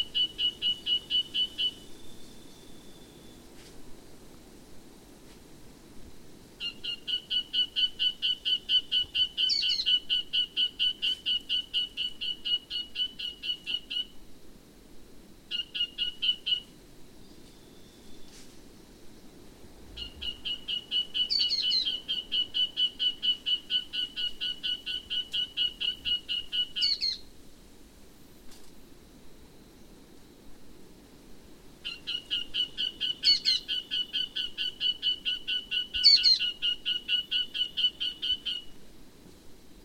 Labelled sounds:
Rwenzori Apalis (Oreolais ruwenzorii)
- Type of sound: song